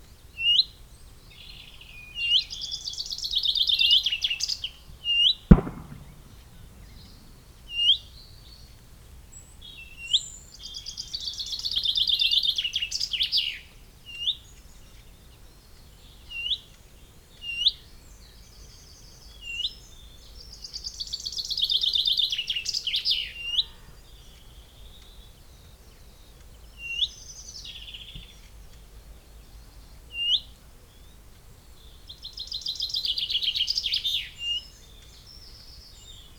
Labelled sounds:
Willow Warbler (Phylloscopus trochilus)
- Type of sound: call